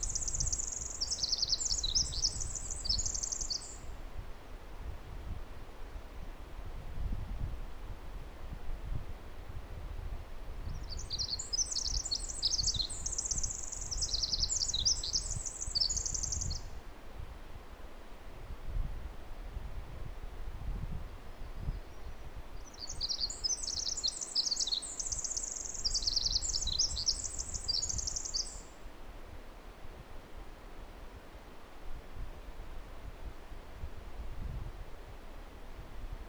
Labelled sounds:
Pacific Wren (Troglodytes pacificus)
- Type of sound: song